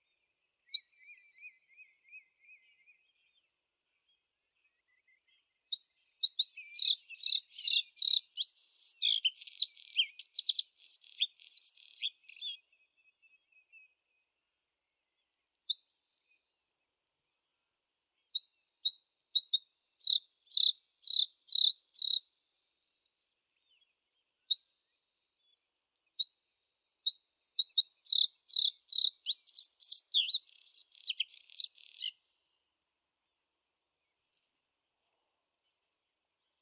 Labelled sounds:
Bluethroat (Luscinia svecica)